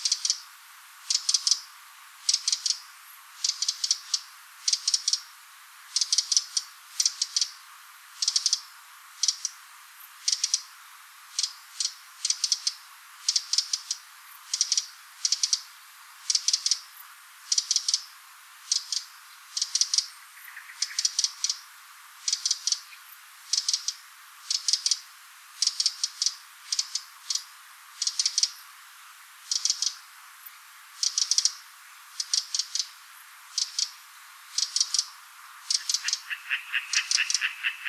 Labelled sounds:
Eurasian Wren (Troglodytes troglodytes)
- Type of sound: alarm call